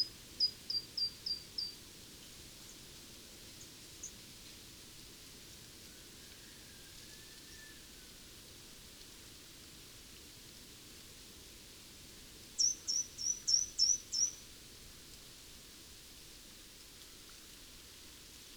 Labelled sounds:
Short-toed Treecreeper (Certhia brachydactyla)